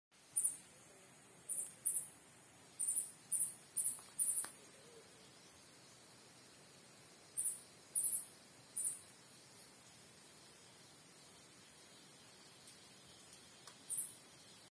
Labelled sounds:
Ruddy Treerunner (Margarornis rubiginosus)
- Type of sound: call
- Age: adult
- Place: Sendero 24 ríos, La Paz, San Ramón, Provincia de Alajuela, Costa Rica
- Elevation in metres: 1320
- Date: 2021-09-10 8:05